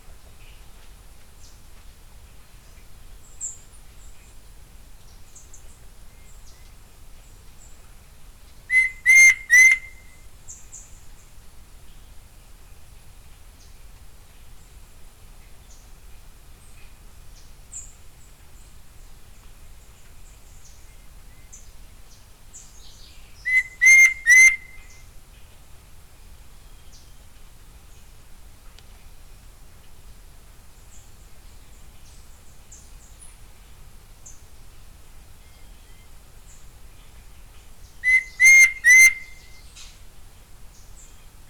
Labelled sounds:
Yellow-breasted Antpitta (Grallaria flavotincta)
- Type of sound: song